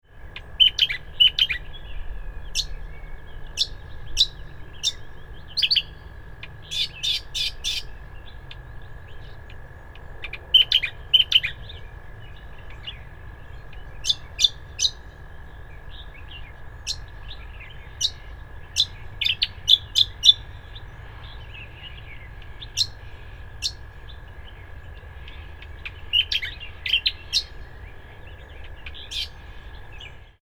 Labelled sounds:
Brown Honeyeater (Lichmera indistincta)
- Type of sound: call, song
- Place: Kyeemagh, Rockdale City Council, New South Wales, Australia
- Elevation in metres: 0
- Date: 2015-08-26 17:00